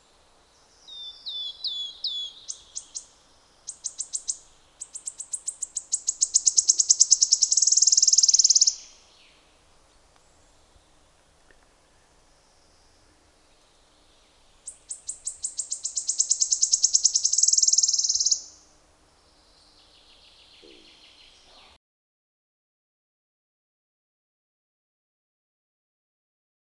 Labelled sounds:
Wood Warbler (Phylloscopus sibilatrix)
- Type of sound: song